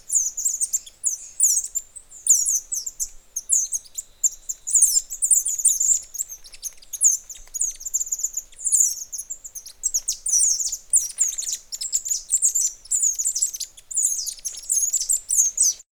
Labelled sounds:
Gilt-edged Tanager (Tangara cyanoventris)